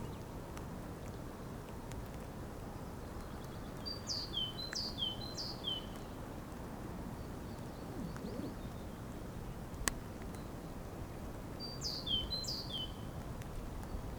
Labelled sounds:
Great Tit (Parus major)
- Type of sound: song